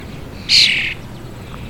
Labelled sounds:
Common Starling (Sturnus vulgaris)
- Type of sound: call
- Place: Michigan, Monroe County, United States
- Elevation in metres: 185
- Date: 2007-07-18